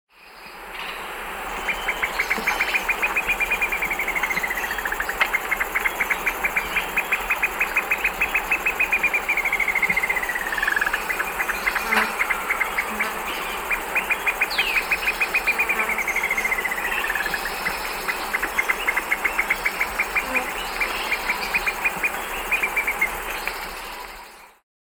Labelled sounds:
Spot-crowned Antvireo (Dysithamnus puncticeps)
- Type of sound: subsong, "subsong"
- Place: Esmeraldas: Playa de Oro, village and vicinity, Río Santiago, Ecuador
- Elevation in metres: 130
- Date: 1999-07-25